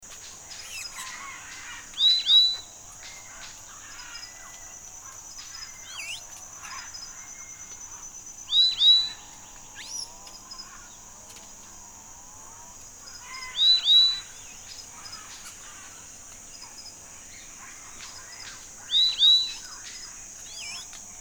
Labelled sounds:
Velvet-fronted Euphonia (Euphonia concinna)
- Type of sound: call
- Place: Bellavista Reserve, Victoria, Caldas, Colombia
- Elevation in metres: 950
- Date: 2011-06-29 10:45
- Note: natural vocalization; calls from a male bird